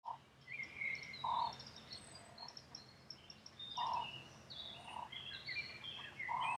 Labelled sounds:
Great Crested Grebe (Podiceps cristatus)
- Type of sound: song
- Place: Ascona, Locarno, Ticino, Switzerland
- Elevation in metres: 190
- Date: 2017-05-31 10:30